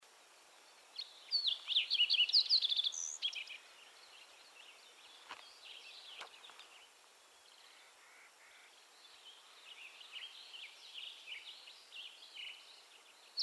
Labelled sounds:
Thick-billed Fox Sparrow (Passerella megarhyncha)
- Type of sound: song
- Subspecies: monoensis
- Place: Glass Mountain, Mono, California, United States
- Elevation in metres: 2600
- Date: 1995-07-03